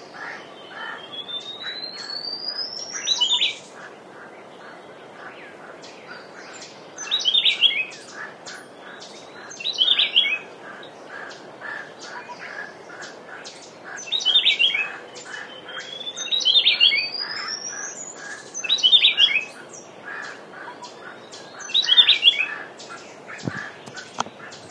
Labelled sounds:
Grey-breasted Wood Wren (Henicorhina leucophrys)
- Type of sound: song